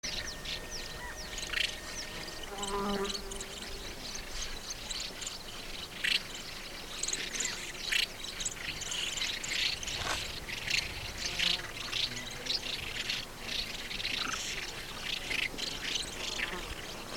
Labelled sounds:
Siberian House Martin (Delichon lagopodum)
- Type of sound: call
- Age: juvenile
- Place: Khonuu, Momskiy Natsional'nyy Ulus, Respublika Sakha (Yakutiya), Russian Federation
- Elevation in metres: 200
- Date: 2018-07-10 07:00